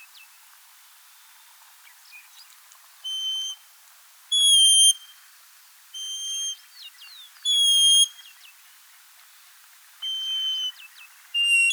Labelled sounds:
Magellanic Oystercatcher (Haematopus leucopodus)